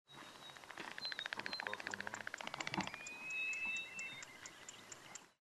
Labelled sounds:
Eastern Clapper Lark (Mirafra fasciolata)
- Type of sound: display flight
- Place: Chelmsford Nature Reserve, Kwazulu-Natal, South Africa
- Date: 2014-10-26 08:00